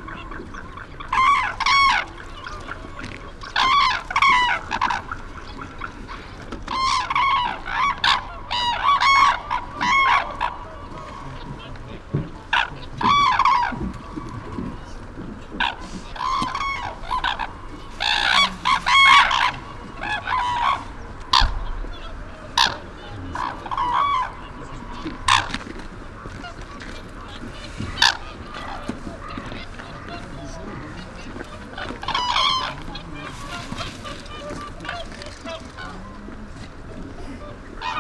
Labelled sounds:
Red-crowned Crane (Grus japonensis)